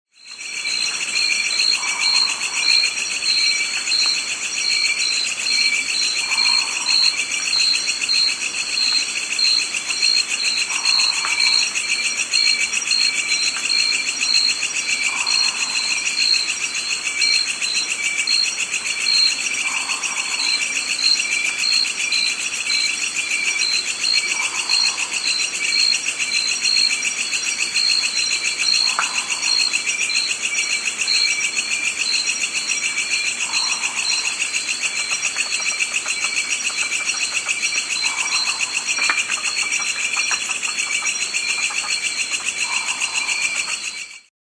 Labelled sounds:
Palawan Scops Owl (Otus fuliginosus)
- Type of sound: call
- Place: Puerto Princesa Subterranean NP, Sabang, Palawan, Philippines
- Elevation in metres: 149
- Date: 2008-01-31 1:00
- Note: recorded at forest edge, with Sennheisser MKE-300 mic and Edirol R-09 recorder